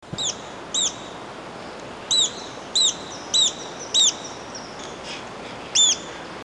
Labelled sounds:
Rusty-fronted Canastero (Asthenes ottonis)
- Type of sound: call
- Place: Cusco surroundings - Santa Maria, Peru
- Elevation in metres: 3480
- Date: 2007-07-28 09:40